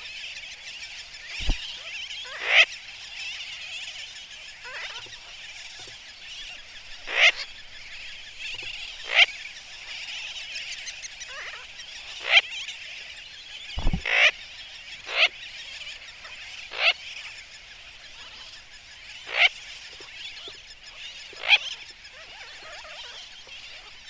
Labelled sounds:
Sooty Tern (Onychoprion fuscatus)
- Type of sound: call